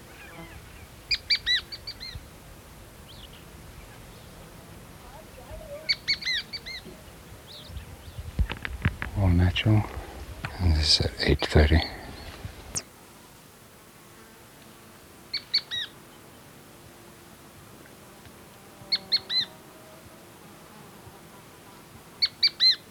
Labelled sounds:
Rusty-headed Spinetail (Synallaxis fuscorufa)
- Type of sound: song